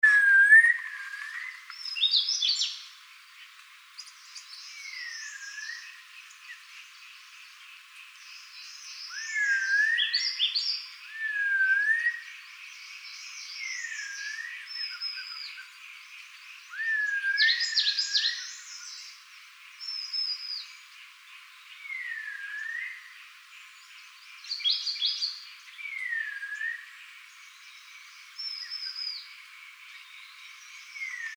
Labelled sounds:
Red-tailed Laughingthrush (Trochalopteron milnei)
- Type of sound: call
- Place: Kuankuoshui, Zunyi, Guizhou, China
- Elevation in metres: 1200
- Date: 2020-06-03 07:30